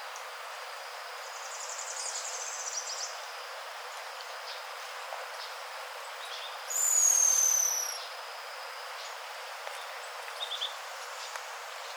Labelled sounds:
White-whiskered Puffbird (Malacoptila panamensis)